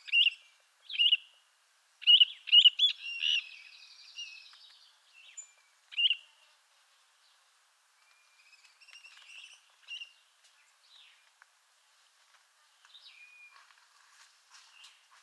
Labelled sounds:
Dusky-capped Flycatcher (Myiarchus tuberculifer)
- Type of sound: call